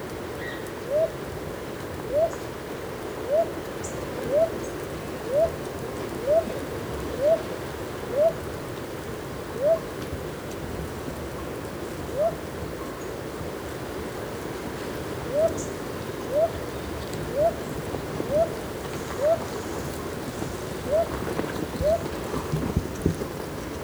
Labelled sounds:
Plain-breasted Ground Dove (Columbina minuta)
- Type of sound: song
- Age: adult
- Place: Damião, Paraíba, Brazil
- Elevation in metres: 600
- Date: 2022-10-29 10:30